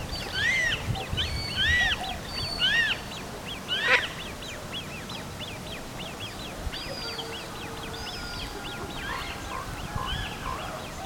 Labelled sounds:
Western Marsh Harrier (Circus aeruginosus)
- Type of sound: begging call